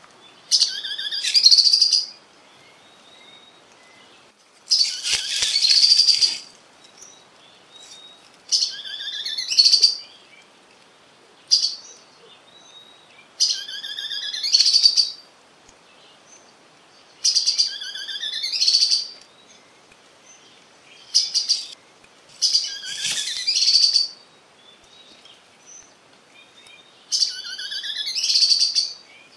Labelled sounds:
Rufous-breasted Leaftosser (Sclerurus scansor)
- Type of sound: song
- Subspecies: cearensis
- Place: Araripe, Ceara, Brazil
- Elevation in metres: 800
- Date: 2019-01-06 8:51